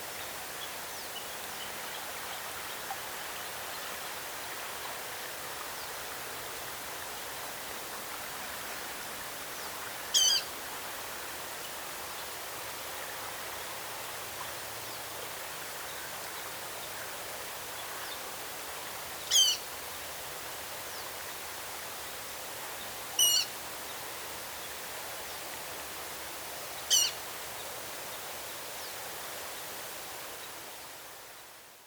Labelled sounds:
Water Rail (Rallus aquaticus)
- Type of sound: call